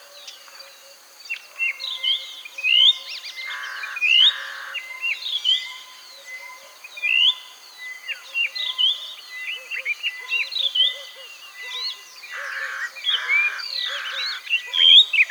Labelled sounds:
Rüppell's Robin-Chat (Cossypha semirufa)
- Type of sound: song
- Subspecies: intercedens
- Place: PDs Patch, W of Arusha, Arusha Region, Tanzania
- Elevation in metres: 1400
- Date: 2017-11-07 07:14